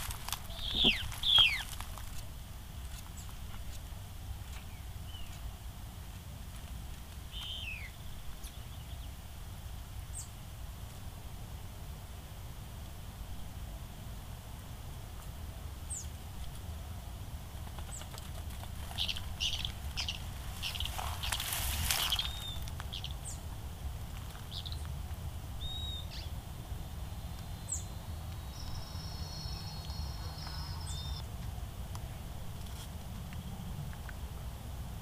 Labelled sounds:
Plain-crested Elaenia (Elaenia cristata)
- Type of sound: song